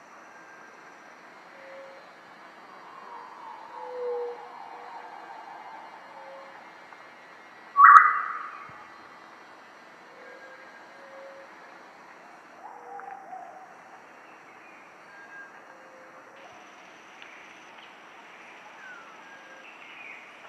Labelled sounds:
Black-capped Tinamou (Crypturellus atrocapillus)
- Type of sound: song